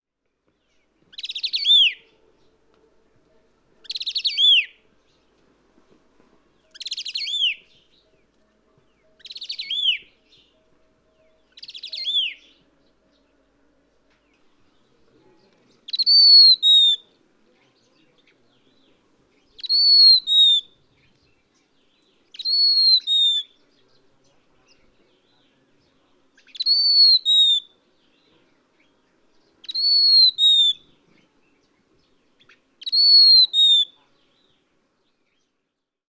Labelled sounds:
Streaked Laughingthrush (Trochalopteron lineatum)
- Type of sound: call
- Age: adult
- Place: Jungle Lore Birding Lodge, Pangot, Uttarakhand, India
- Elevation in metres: 2000
- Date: 2012-11-12 08:00